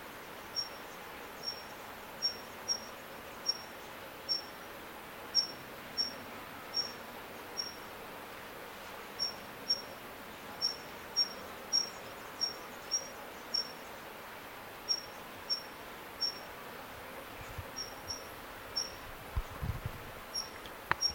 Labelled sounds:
Bluish Flowerpiercer (Diglossa caerulescens)
- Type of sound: call